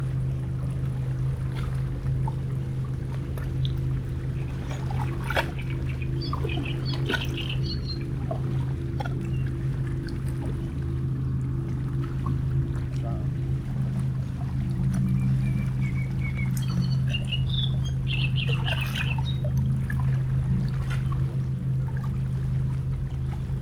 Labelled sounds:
Great Reed Warbler (Acrocephalus arundinaceus)
- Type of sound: song
- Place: Sirmione, Provincia di Brescia, Lombardia, Italy
- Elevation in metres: 60
- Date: 2018-05-12 17:50